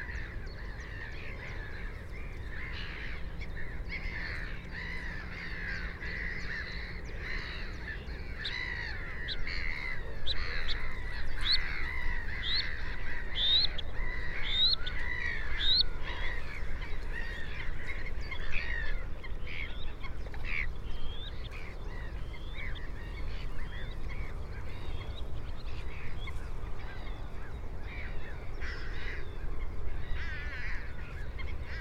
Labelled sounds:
Black-necked Grebe (Podiceps nigricollis)
- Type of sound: song